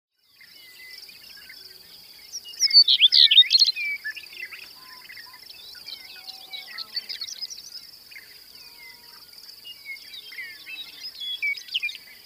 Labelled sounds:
Chestnut-collared Longspur (Calcarius ornatus)
- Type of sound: call, flight song, song
- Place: Grand River NG (near Lodgepole), Perkins County, South Dakota, United States
- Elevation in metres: 800
- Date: 2015-05-26 17:51
- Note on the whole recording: it called a few times later in recording, including at 2:26 sang from fence post, except sang once in brief flight at 1:19